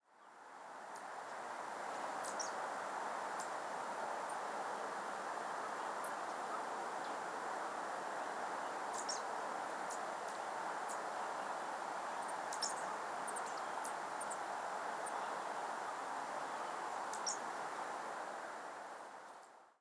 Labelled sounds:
Grassland Yellow Finch (Sicalis luteola)
- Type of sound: call
- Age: adult
- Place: Tranque La Cadellada, Batuco, Región Metropolitana, Chile
- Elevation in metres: 480
- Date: 2023-06-12 08:00
- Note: ZO050001 - Chirihue Calls.wav